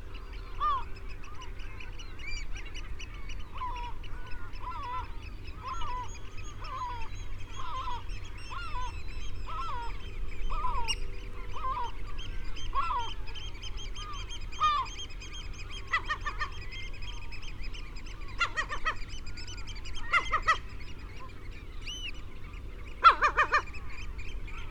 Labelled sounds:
Eurasian Oystercatcher (Haematopus ostralegus)